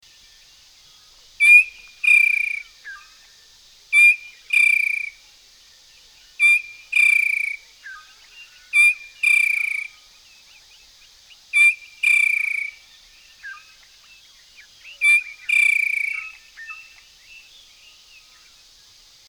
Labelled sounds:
Striped Kingfisher (Halcyon chelicuti)
- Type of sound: song
- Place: Masuku Lodge, Choma, Southern, Zambia
- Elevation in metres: 1200
- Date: 2022-10-22 08:00